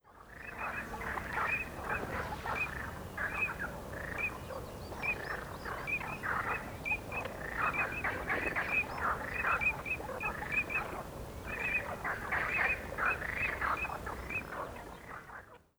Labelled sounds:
Eurasian Teal (Anas crecca)
- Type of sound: call
- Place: León (near Chozas de Arriba), León, Castilla y León, Spain
- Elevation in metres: 900
- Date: 2024-03-23 17:00